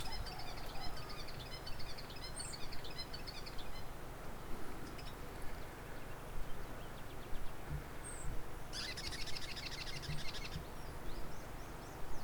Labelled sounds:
Scarlet-bellied Mountain Tanager (Anisognathus igniventris)
- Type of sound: song
- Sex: male
- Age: adult
- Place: Reserva Guaquira, Vereda Pueblo Nuevo, Ubaque, Cundinamarca, Colombia
- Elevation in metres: 2800
- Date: 2020-01-06 06:30
- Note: Perhaps same male as XC551202, but not sure. Same habitat conditions